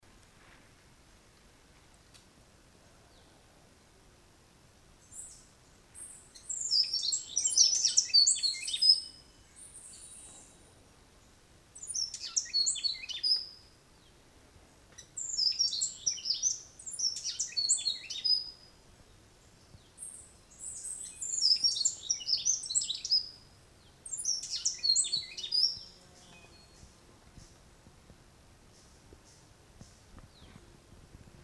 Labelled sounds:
Rufous-browed Wren (Troglodytes rufociliatus)
- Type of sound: song
- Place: Parque Nacional La Tigra (Jutiapa Centro de Visitantes), Francisco Morazan, Honduras
- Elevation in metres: 1900
- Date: 2015-09-06 06:30